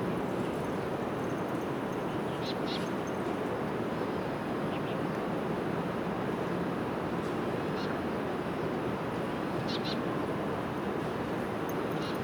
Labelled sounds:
Eurasian Tree Sparrow (Passer montanus)
- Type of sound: call